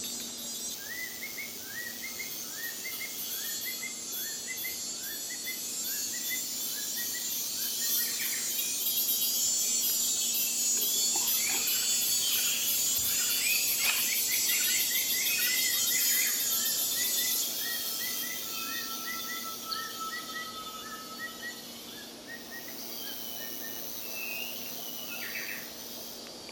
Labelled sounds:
Brown-banded Puffbird (Notharchus ordii)
- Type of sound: song
- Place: Sinop, MT 423 Rio de Maria, Mato Grosso, Brazil
- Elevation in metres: 360
- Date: 2022-09-21 9:11